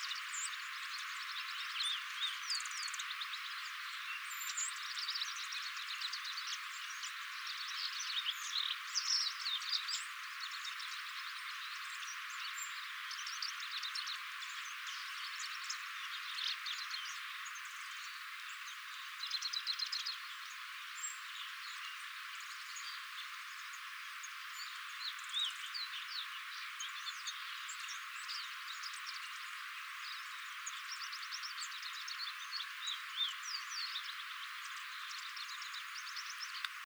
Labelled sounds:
Slate-colored Fox Sparrow (Passerella schistacea)
- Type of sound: song